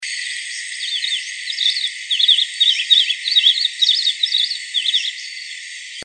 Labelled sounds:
Black-crested Finch (Lophospingus pusillus)
- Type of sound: song
- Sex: male
- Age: adult
- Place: Chamical, Chamical, La Rioja, Argentina
- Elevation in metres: 480
- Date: 2012-02-23 08:00